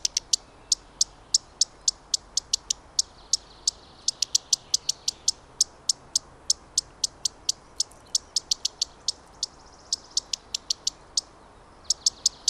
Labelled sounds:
Common Redstart (Phoenicurus phoenicurus)
- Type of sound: alarm call